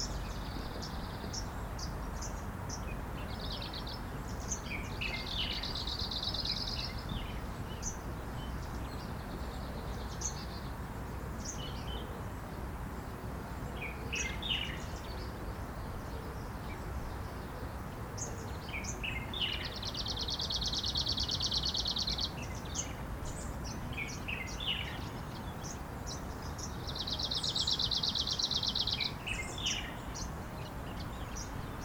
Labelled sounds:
Arctic Warbler (Phylloscopus borealis)